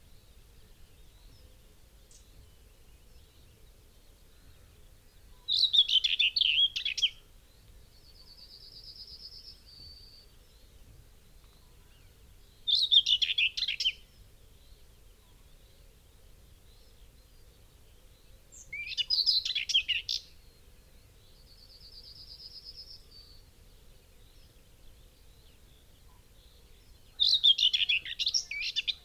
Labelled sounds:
Common Whitethroat (Curruca communis)